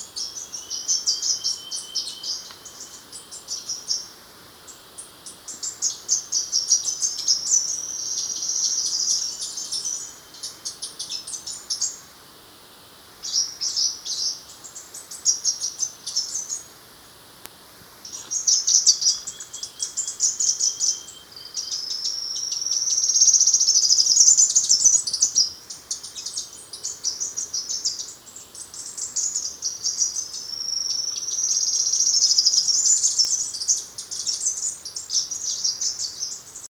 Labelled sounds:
Three-striped Warbler (Basileuterus tristriatus)
- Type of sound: chatter